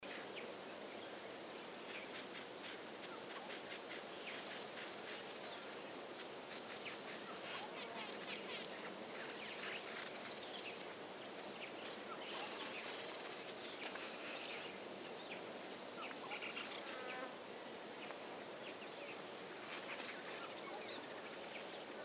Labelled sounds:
Fire-fronted Bishop (Euplectes diadematus)
- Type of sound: song
- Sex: male
- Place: Sagala Lodge, Tsavo West, Kenya
- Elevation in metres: 600
- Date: 2018-12-07 16:18